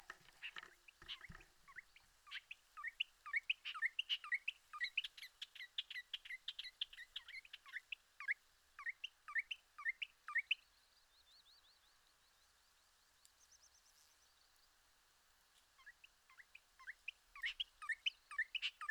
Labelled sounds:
Veracruz Wren (Campylorhynchus rufinucha)
- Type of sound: call, song
- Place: Cansaburro Actopan, Veracruz, Mexico
- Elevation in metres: 30
- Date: 2019-07-27 12:30
- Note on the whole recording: wildtronics mono amplified TAscam DR05 Duet and two different duets